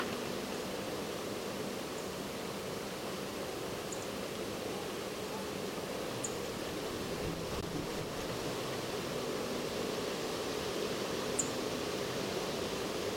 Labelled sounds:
Song Thrush (Turdus philomelos)
- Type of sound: call, flight call, nocturnal flight call
- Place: Great Britain (near Meppershall), Central Bedfordshire, England, United Kingdom
- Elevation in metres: 70
- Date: 2020-09-13 03:22
- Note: Recorder runs all night in garden. No modification to recording, but 300Hz low-cut filter set on recorder. Very faint, but sono shows at least 2 birds calling at 3rd call (4secs into recording)